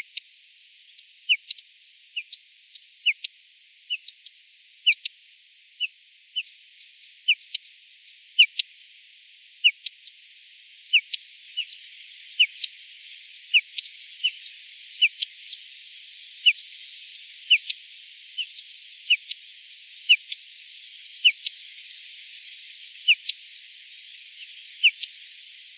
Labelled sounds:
Whinchat (Saxicola rubetra)
- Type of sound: call